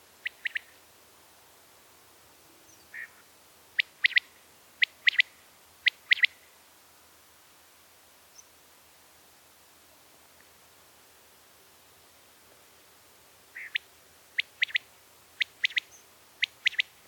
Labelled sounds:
Common Quail (Coturnix coturnix)
- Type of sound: song